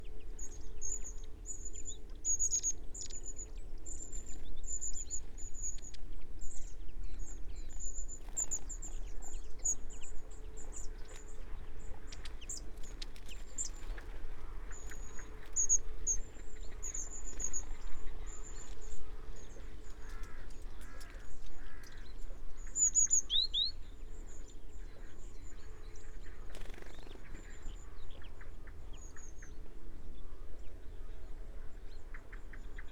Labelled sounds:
Long-tailed Tit (Aegithalos caudatus)
- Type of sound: call
- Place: Ryedale District (near Helperthorpe), North Yorkshire, England, United Kingdom
- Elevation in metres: 80
- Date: 2016-10-22 08:51